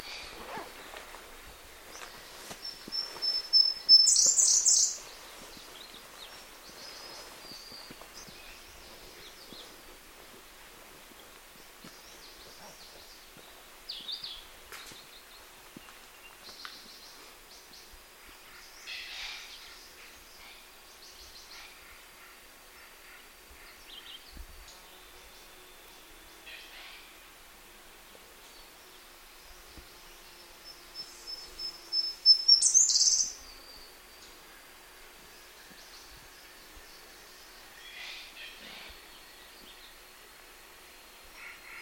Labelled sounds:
Indian Blue Robin (Larvivora brunnea)
- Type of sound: song
- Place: Foping Nature Reserve, Qinling Mountains, Shaanxi, China
- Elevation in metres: 1600
- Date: 2015-05-26 07:00